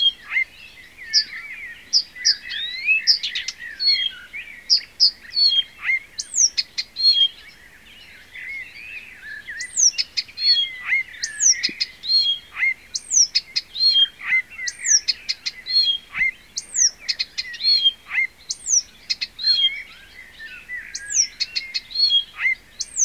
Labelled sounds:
Blyth's Reed Warbler (Acrocephalus dumetorum)
- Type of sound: song